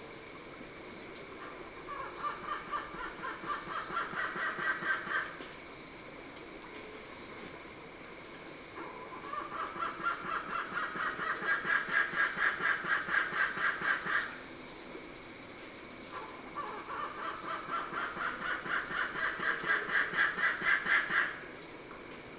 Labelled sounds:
Invisible Rail (Habroptila wallacii)
- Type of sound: song